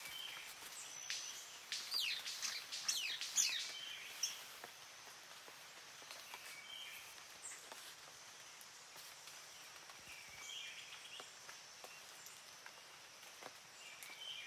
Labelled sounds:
Golden-collared Manakin (Manacus vitellinus)
- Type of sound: song
- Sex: male
- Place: TInamou Birding Reserve, Manizales, Caldas, Colombia
- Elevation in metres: 1200
- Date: 2020-03-14 08:30